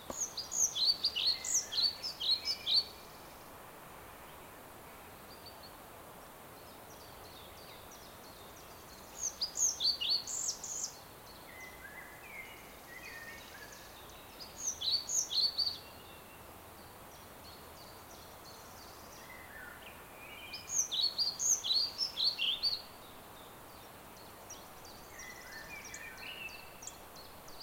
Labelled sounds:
European Pied Flycatcher (Ficedula hypoleuca)
- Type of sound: song